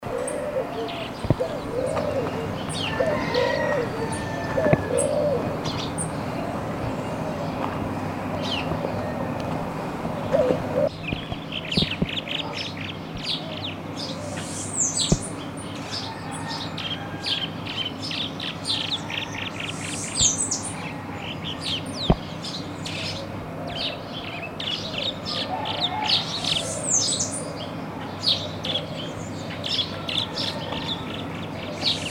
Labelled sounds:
Caribbean Martin (Progne dominicensis)
- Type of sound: call
- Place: La Parguera, Puerto Rico
- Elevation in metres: 5
- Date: 2009-03-31 06:30
- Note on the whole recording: Calls and song (?) from a male-plumaged bird perched on a boat mast just offshore from town with a presumed female sitting nearby in first part of the cut, but having flown in the second (prompting male to sing?)